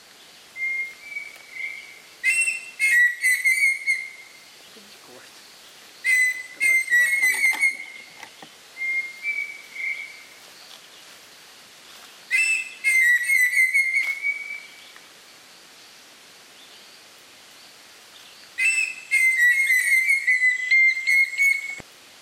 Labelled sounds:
Pheasant Cuckoo (Dromococcyx phasianellus)
- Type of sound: song
- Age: adult
- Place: Cidelândia, Reserva da Suzano, Maranhão: BR, Brazil
- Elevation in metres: 320
- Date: 2022-12-03 14:39
- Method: in the hand